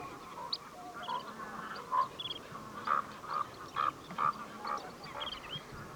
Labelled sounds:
Lesser Sand Plover (Charadrius mongolus)
- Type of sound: call
- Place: Zavkhan, Uvs, Mongolia
- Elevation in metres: 1100
- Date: 2022-09-06 07:30
- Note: Should be quite rare there, but visual criteria fitting Lesser Sand Plover better than Greater Sand Plover